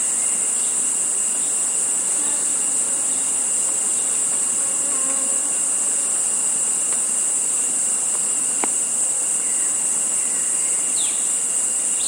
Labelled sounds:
Least Honeyguide (Indicator exilis)
- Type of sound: song